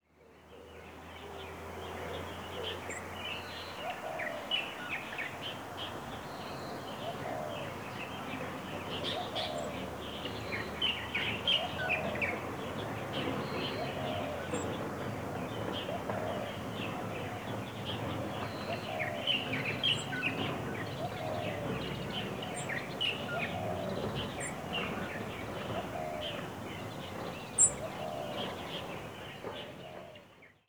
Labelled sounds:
Hawfinch (Coccothraustes coccothraustes)
- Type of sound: call, flight call
- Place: Sheshan National Forest Park, Shanghai, China
- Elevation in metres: 30
- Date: 2024-02-09 07:00